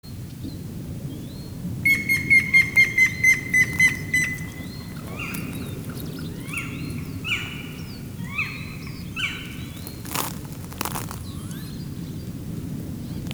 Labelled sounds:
Grey-headed Woodpecker (Picus canus)
- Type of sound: song
- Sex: male
- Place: Morkinskiy rayon, Mari El Republic, Russian Federation
- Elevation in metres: 80
- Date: 2015-04-04 09:00